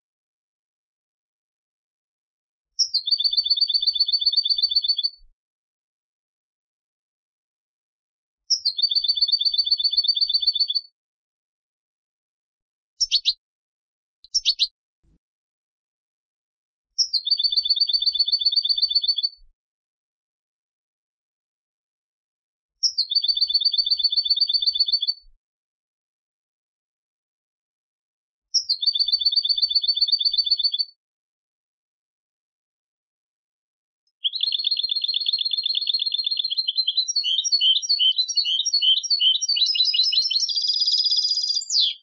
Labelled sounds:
European Goldfinch (Carduelis carduelis)
- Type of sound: song